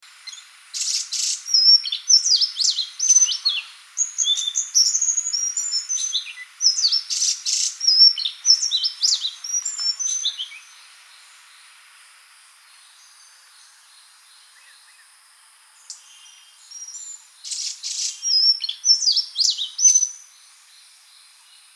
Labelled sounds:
Rufous-browed Flycatcher (Anthipes solitaris)
- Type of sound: song
- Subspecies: solitaris
- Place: Tapan Road, West Sumatra, Sumatra, Indonesia
- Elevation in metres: 1100
- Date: 2016-07-09 07:59
- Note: Same bird as XC409380